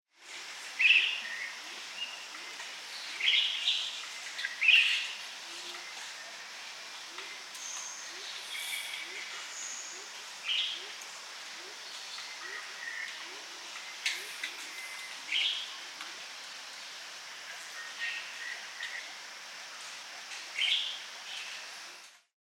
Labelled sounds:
Plain Honeyeater (Pycnopygius ixoides)
- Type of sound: call
- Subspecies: proximus
- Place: Baiyer River Wildlife Sanctuary, Western Highlands Province, Papua New Guinea
- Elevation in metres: 1170
- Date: 2013-11-13 07:30
- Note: Subspecies inferred from Beehler and Pratt (2016)